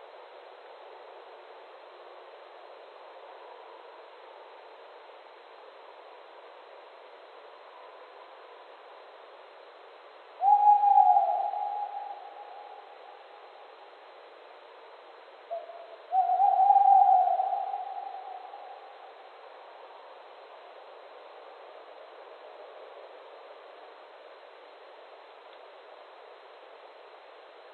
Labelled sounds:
Tawny Owl (Strix aluco)
- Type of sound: song